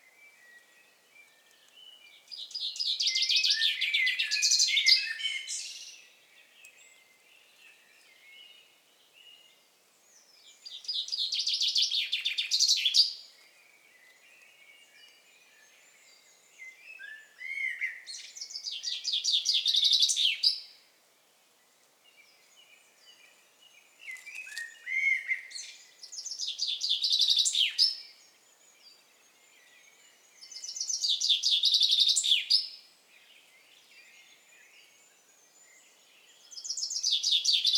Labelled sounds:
Common Chaffinch (Fringilla coelebs)